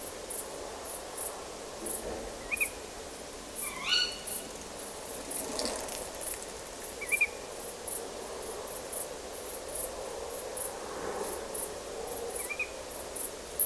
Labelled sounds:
Tawny Owl (Strix aluco)
- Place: la Ville Allio Plourhan, Côtes-d'Armor, Bretagne, France
- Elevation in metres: 80
- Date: 2022-09-03 04:30
- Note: Hello if you have an idea for this recording, thank you very much. of course stix aluco but therre is a other cry Cordially Alain